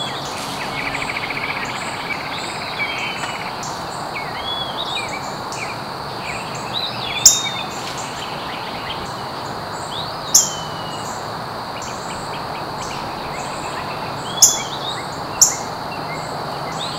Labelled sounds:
Eastern Wood Pewee (Contopus virens)